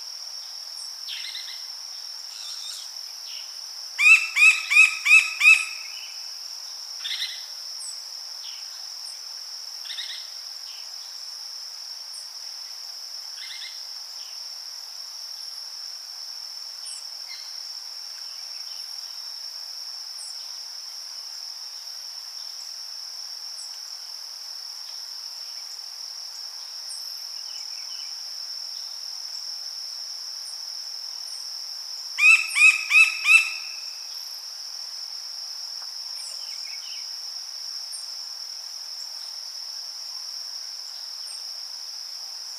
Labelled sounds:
Helmeted Woodpecker (Celeus galeatus)
- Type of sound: song